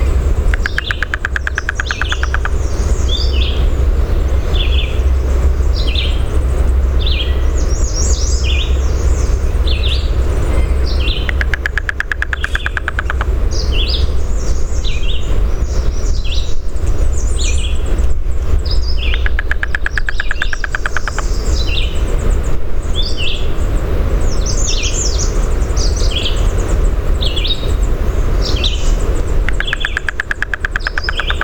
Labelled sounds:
Yellow-billed Cuckoo (Coccyzus americanus)
- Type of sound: call